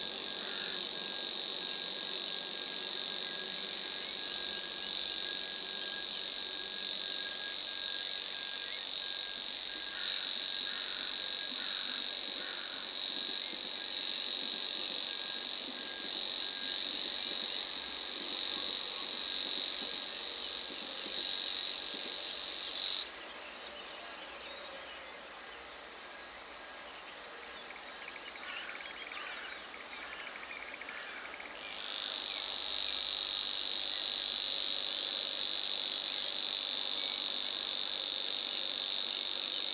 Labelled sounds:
Savi's Warbler (Locustella luscinioides)